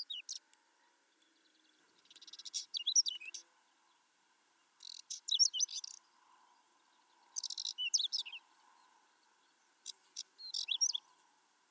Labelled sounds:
Whinchat (Saxicola rubetra)
- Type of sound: song